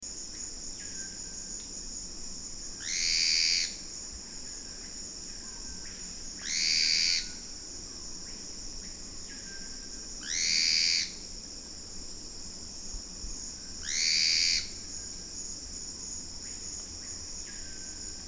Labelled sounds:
Double-banded Pygmy Tyrant (Lophotriccus vitiosus)
- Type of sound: song
- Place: Saracá Taquera National Forest, State of Pará, Brazil
- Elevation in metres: 170
- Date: 2020-11-02 08:30